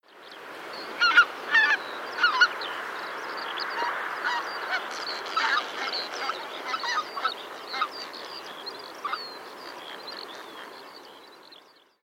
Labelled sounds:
Greater White-fronted Goose (Anser albifrons)
- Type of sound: call, flight call
- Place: Hjälstaviken, Sweden
- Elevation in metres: 0
- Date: 2021-03-27 11:00
- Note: Small flock flying in to feed on stubble fields